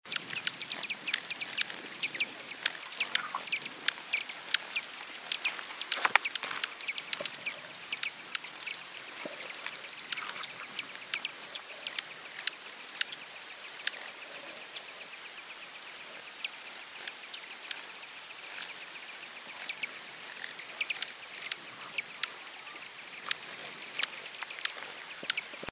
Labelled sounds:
Oasis Hummingbird (Rhodopis vesper)
- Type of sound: call
- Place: Lomas de Lachay, Lima, Peru
- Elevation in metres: 150
- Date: 2013-12-12 09:00